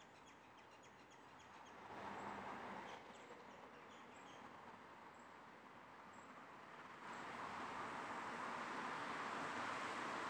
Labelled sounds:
Common Myna (Acridotheres tristis)
- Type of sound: song